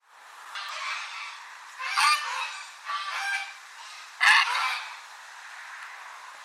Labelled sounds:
Swan Goose (Anser cygnoides)
- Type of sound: call
- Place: Genneper Parken, Eindhoven, Noord-Brabant, Netherlands
- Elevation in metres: 20
- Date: 2021-09-28 13:36